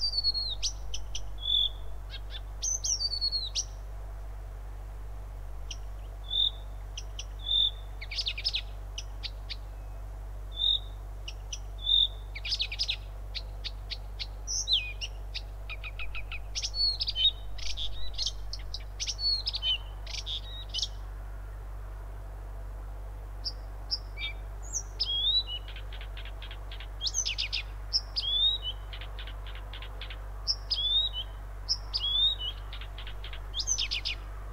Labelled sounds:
Blyth's Reed Warbler (Acrocephalus dumetorum)